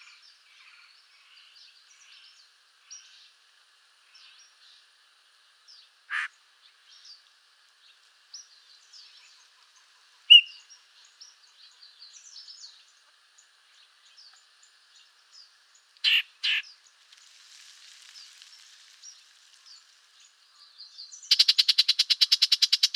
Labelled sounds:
Yellow-breasted Chat (Icteria virens)
- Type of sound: song